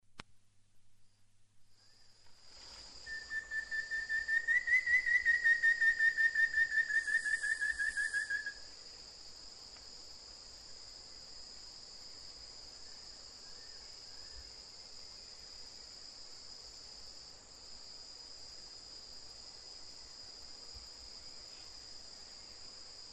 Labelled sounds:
Rufous-fronted Antthrush (Formicarius rufifrons)
- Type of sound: song
- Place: Manu Wildlife Centre, Madre de Dios, Peru
- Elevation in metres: 250
- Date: 2005-11-04 08:00